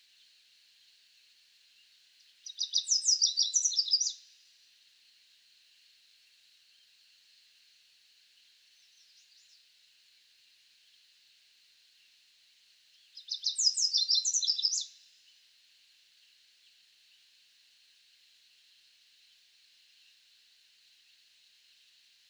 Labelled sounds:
American Yellow Warbler (Setophaga aestiva)
- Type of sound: song